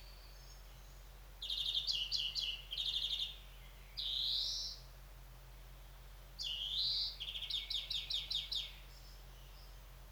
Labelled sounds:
European Greenfinch (Chloris chloris)
- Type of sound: song